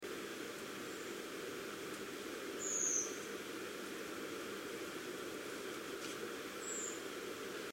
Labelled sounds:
Redwing (Turdus iliacus)
- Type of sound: nocturnal flight call
- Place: Montpellier, Hérault, Languedoc-Roussillon, France
- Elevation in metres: 50
- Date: 2020-03-28 23:29